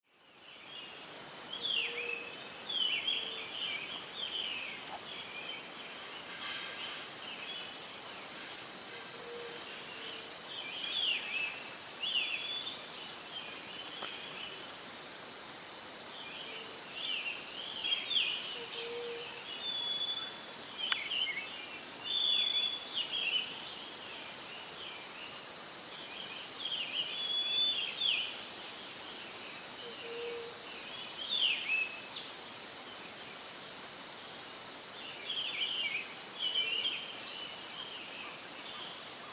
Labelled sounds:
Plumbeous-backed Thrush (Turdus reevei)
- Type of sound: song
- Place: Reserva Natural La Ceiba (Zapotillo - Loja) La Manga, Ecuador
- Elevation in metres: 550
- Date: 2015-04-20 07:30